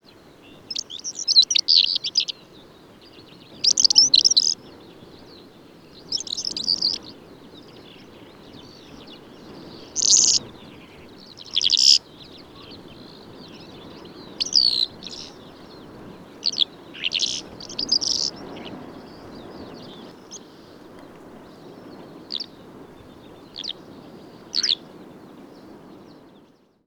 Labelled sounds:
Calandra Lark (Melanocorypha calandra)
- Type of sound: song
- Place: Moraleja de Mata Cabras, Avila Province, Spain
- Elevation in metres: 800
- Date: 2013-03-28 13:59